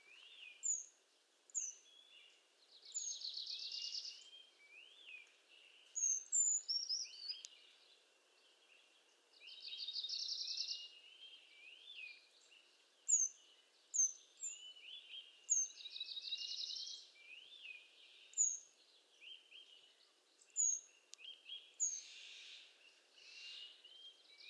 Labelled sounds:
Brown Creeper (Certhia americana)